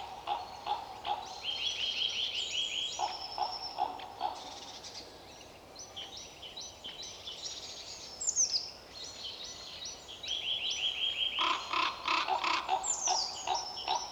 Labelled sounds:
Northern Raven (Corvus corax)